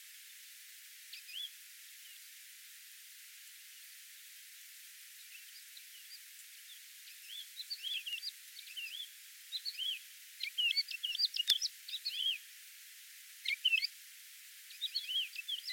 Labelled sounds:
Woodlark (Lullula arborea)